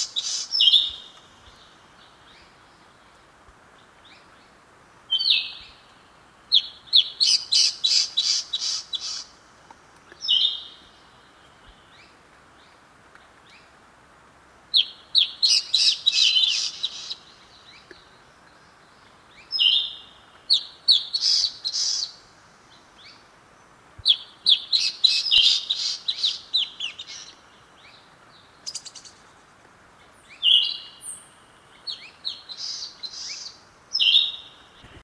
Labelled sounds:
Streak-headed Antbird (Drymophila striaticeps)